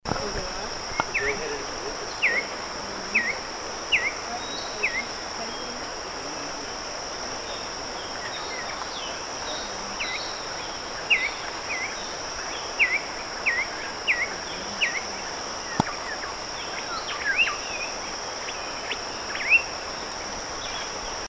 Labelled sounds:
Black-shouldered Cicadabird (Edolisoma incertum)
- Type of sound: call
- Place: Dablin Creek, Tabubil, Western Province, Papua New Guinea
- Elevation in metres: 1000
- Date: 2009-07-12 09:00